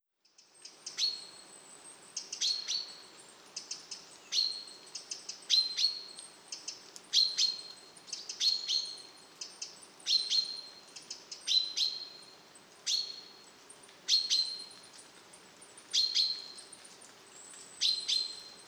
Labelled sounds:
Common Chaffinch (Fringilla coelebs)
- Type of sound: call
- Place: Sainte-Colombe-sur-Guette, Aude, Occitanie, France
- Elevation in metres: 1300
- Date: 2022-10-30 13:55